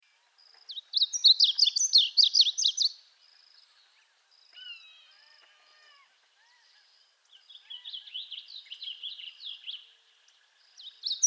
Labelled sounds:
Varied Bunting (Passerina versicolor)
- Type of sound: song
- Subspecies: dickeyae
- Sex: male
- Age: adult
- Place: Gillespie Wash, Graham County, Arizona, United States
- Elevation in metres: 1300
- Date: 2020-08-03 06:00
- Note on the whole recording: adult male from an exposed perch about 8 m up on an Elderberry